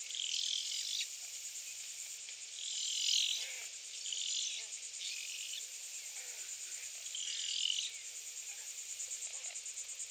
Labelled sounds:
American White Ibis (Eudocimus albus)
- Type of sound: begging call